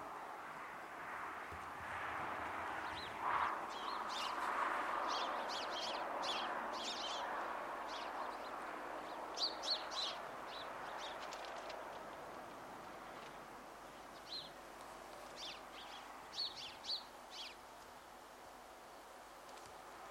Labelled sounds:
Spanish Sparrow (Passer hispaniolensis)
- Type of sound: call